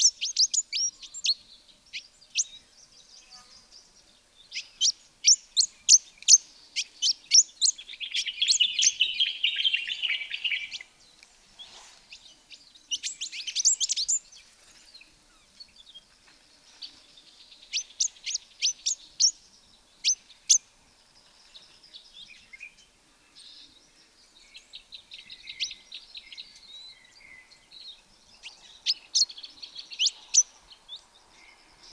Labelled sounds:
Pin-tailed Whydah (Vidua macroura)
- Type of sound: song